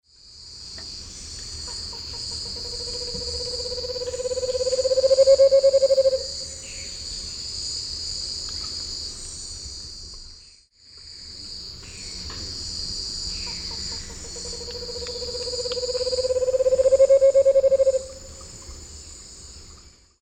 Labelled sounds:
Scaled Antpitta (Grallaria guatimalensis)
- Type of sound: song
- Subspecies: regulus
- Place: Sucumbíos: 'La Selva Jungle Lodge', n bank Río Napo, Ecuador
- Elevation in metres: 220
- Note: Moore et al. 2013: Bird Sounds of Ecuador DVD Interval shortened 30 s